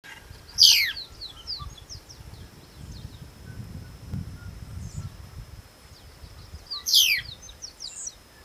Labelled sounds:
Plain-crested Elaenia (Elaenia cristata)
- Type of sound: song
- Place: Cocalzinho de Goiás, Goiás, Parque Estadual dos Pirineus, Brazil
- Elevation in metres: 1300
- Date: 2018-03-30 7:43